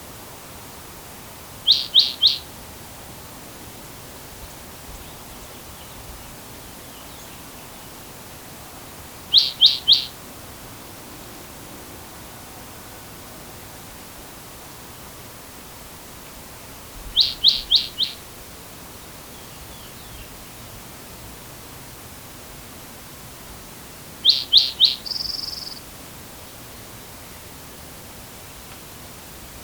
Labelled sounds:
Spotted Towhee (Pipilo maculatus)
- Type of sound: song